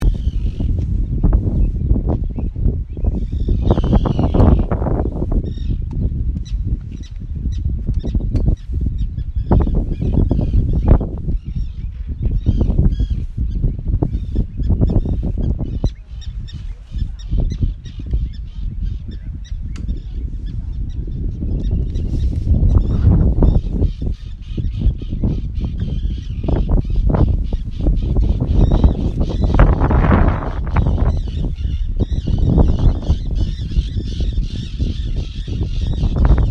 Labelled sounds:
Common Tern (Sterna hirundo)
- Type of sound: call
- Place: 条子泥, China
- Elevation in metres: 0
- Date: 2019-04-21 11:00